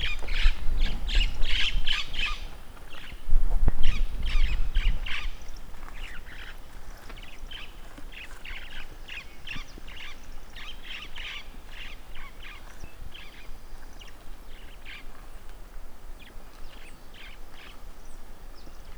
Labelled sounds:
Red-billed Parrot (Pionus sordidus)
- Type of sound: call
- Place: Nanegalito (near Tandayapa), Distrito Metropolitano de Quito, Pichincha, Ecuador
- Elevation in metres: 1900
- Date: 2023-11-16 16:11